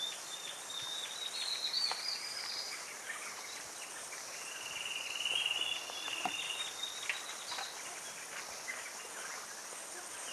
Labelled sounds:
Dot-winged Antwren (Microrhopias quixensis)
- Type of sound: song
- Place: Igarapé Nambuaí, Parque Nacional da Amazônia, Itaituba, Pará, Brazil
- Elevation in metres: 80
- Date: 2012-08-05 17:00
- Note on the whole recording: DCB 661-23A, natural and after play-back